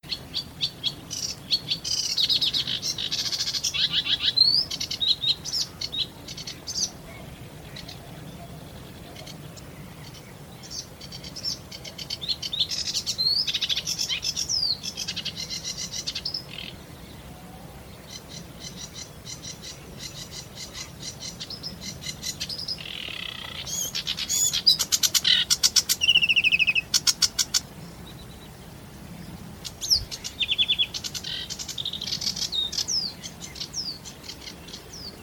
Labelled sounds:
Sedge Warbler (Acrocephalus schoenobaenus)
- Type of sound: song
- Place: Kuligow, Mazowieckie region, Poland
- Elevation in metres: 60
- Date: 2009-07-17
- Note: typical song, given perched, towards the end also in more ecstatic song flight